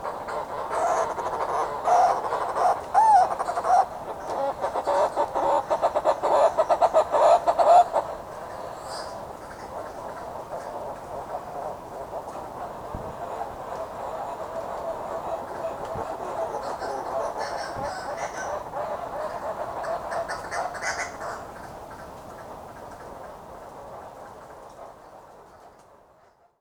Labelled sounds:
Broad-billed Prion (Pachyptila vittata)